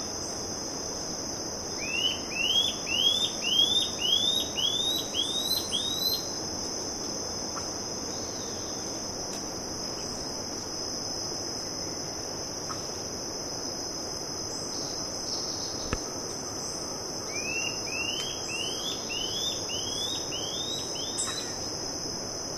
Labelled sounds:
Common Scale-backed Antbird (Willisornis poecilinotus)
- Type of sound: song